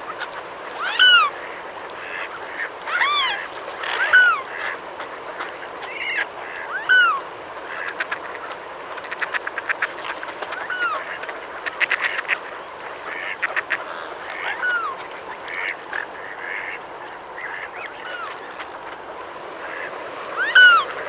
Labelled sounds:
Mute Swan (Cygnus olor)
- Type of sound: song